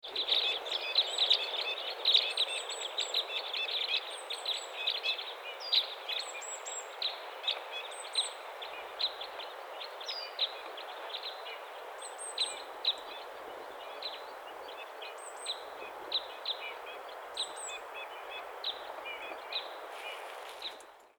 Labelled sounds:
Red Crossbill (Loxia curvirostra)
- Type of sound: flight call
- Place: Gmina Lipowiec Kościelny, mławski, mazowieckie, Poland
- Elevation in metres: 160
- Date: 2014-02-01 10:30